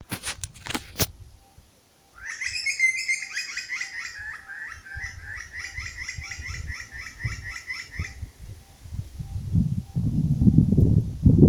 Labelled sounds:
Grey Butcherbird (Cracticus torquatus)
- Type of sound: call, flight call, song
- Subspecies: torquatus
- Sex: female, male
- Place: Faulconbridge, Blue Mountains City Council, New South Wales, Australia
- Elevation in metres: 480
- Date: 2018-11-10 16:24
- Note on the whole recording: Following is some information on my recordings in Faulconbridge, roughly at the provided coordinates, typically on a deck at the back of the house, about 5-10 m above ground. This is typical dry sclerophyll forest on a ridge with eucalypts and casuarinas dominating the canopy, in different areas. There are intermittent creeks (more like ponds along the creekline as of Nov 2018) at the valley bottoms east and west about 200 m away. Feel free to send me additions for background species or suggestions for my recordings, or upload your edited version or excerpt of a species of the recording, linking to the original and you may let me know so that I can also link to it. My recording device is a smart phone, a Xiaomi Redmi Note 4X. I use WaveEditor on my phone to record to a .wav file, then edit (often just normalizing) on my laptop with ocenaudio